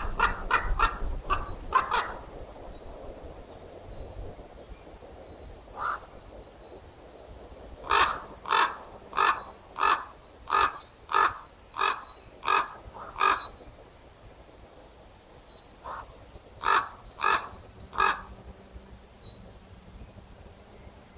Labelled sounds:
Northern Raven (Corvus corax)
- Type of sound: call